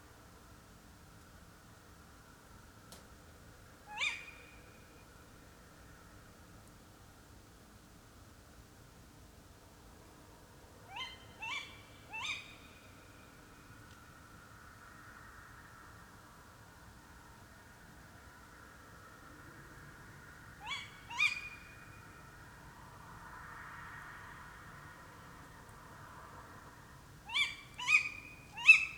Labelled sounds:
Tawny Owl (Strix aluco)
- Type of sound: call